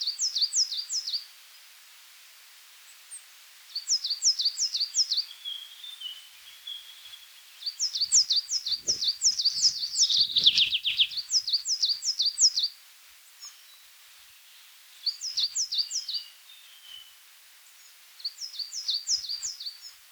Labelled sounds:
Coal Tit (Periparus ater)
- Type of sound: song